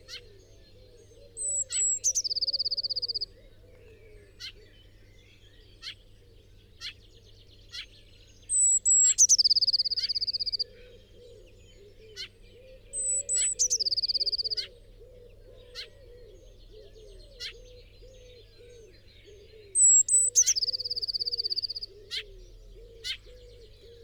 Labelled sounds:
Eurasian Blue Tit (Cyanistes caeruleus)
- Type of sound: call